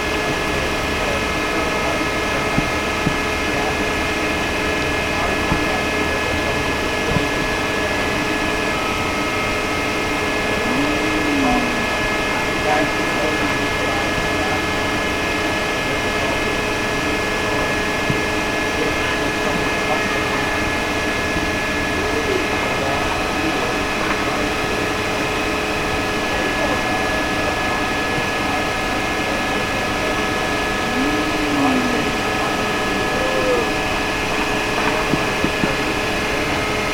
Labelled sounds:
Yellowish Imperial Pigeon (Ducula subflavescens)
- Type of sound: song